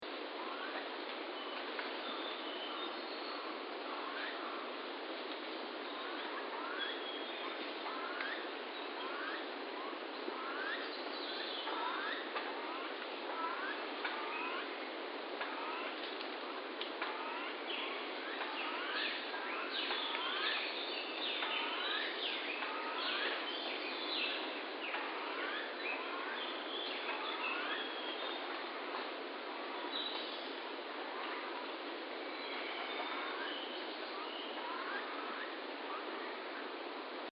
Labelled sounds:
White-winged Magpie (Urocissa whiteheadi)
- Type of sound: song
- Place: Cuc Phuong, Vietnam